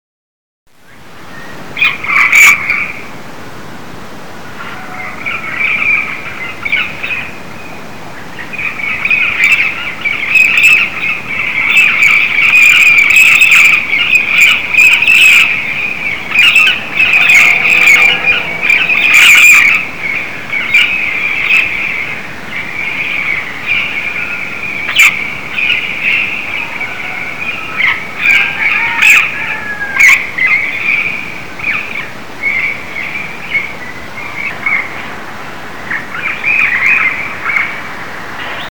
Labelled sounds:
Yellow-faced Parrot (Alipiopsitta xanthops)
- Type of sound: flight call
- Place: Recanto Ecologico Rio da Prata, Jardim, Mato Grosso do Sul, Brazil
- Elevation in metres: 300
- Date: 2003-08-03 09:00